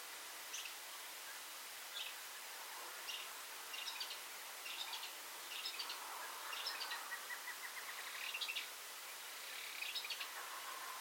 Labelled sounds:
Tawny-crowned Pygmy Tyrant (Euscarthmus meloryphus)
- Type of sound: call, song
- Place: Caiapônia, Goiás, Brazil
- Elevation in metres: 700
- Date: 2012-08-15 08:00